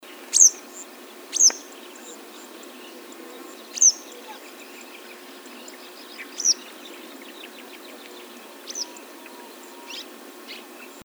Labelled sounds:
Eastern Yellow Wagtail (Motacilla tschutschensis)
- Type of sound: flight call
- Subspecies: macronyx
- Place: Phnom Krom Marsh, nr Siem Reap, Cambodia
- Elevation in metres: 10
- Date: 2013-03-13 08:00
- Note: Different individual to XC127898